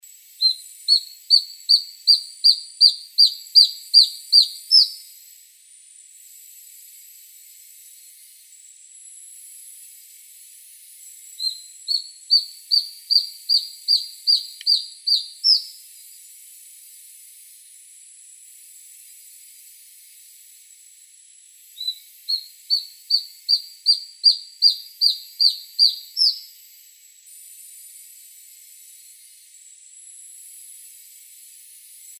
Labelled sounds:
Magdalena Antbird (Sipia palliata)
- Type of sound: song
- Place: Reserva Río Claro, Colombia
- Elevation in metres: 320
- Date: 2012-03-29